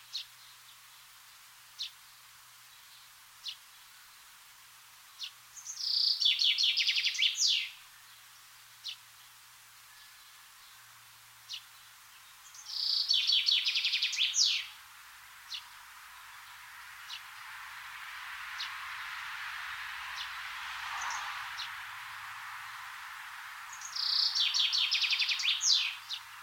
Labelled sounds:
Common Chaffinch (Fringilla coelebs)
- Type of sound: song